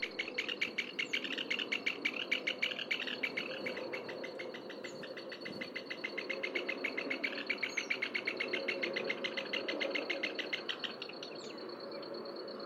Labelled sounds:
Great Xenops (Megaxenops parnaguae)
- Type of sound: call
- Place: Crato, Ceará, Brazil
- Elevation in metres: 950
- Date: 2017-03-04 06:00